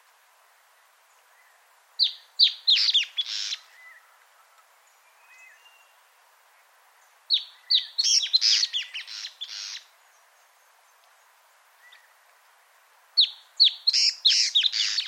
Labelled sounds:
Streak-headed Antbird (Drymophila striaticeps)
- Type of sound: song
- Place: Garcia Trail, Abra Patricia, Peru
- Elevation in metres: 1900
- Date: 2015-06-22 07:00